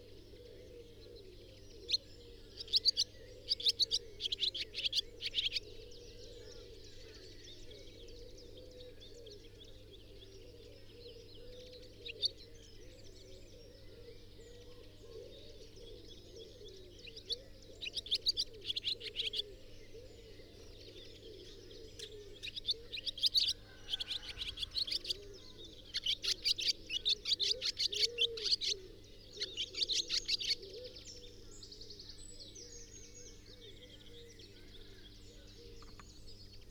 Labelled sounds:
Barn Swallow (Hirundo rustica)
- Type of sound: song
- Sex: male
- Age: adult
- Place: Ryedale District (near Helperthorpe), North Yorkshire, England, United Kingdom
- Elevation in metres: 80
- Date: 2022-05-17 05:24
- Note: Swallow song ... not edited ... background noise